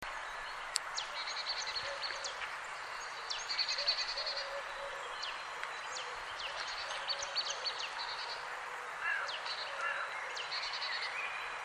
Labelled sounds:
Marsh Tit (Poecile palustris)
- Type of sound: call, various call sounds
- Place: Königstuhl Heidelberg, Germany
- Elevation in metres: 550
- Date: 2016-03-26 11:30